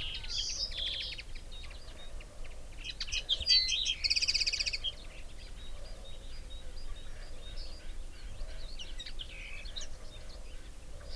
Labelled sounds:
Common Linnet (Linaria cannabina)
- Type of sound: song